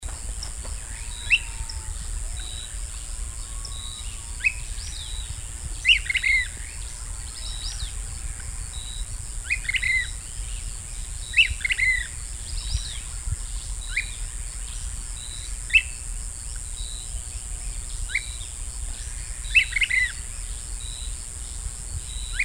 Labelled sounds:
Brown-crested Flycatcher (Myiarchus tyrannulus)
- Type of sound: dawn song
- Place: Santiago del Estero: Destacamento El Guayacán, PN Copo, Argentina
- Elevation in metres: 180
- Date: 2021-11-15 05:28
- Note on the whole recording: Different individual than previous